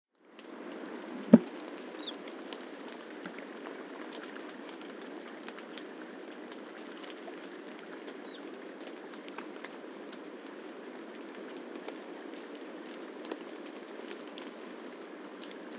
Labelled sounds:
Mountain Wren (Troglodytes solstitialis)
- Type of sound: song
- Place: Bosque Paja Blanca, Chota, Cajamarca, Peru
- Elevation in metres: 2900
- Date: 2008-08-08 08:05